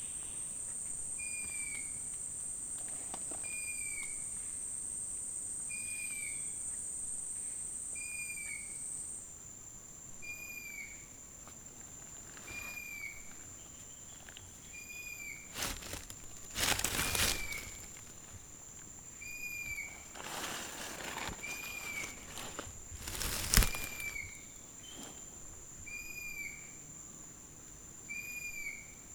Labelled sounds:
Rufous-crowned Antpitta (Pittasoma rufopileatum)
- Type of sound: song